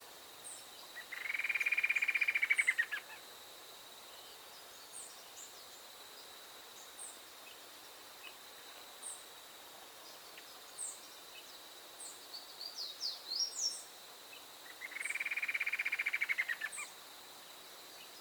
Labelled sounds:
Black-capped Antwren (Herpsilochmus atricapillus)
- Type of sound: song
- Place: Belo Vale, Minas Gerais, Brazil
- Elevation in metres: 800
- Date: 2013-04-24 06:08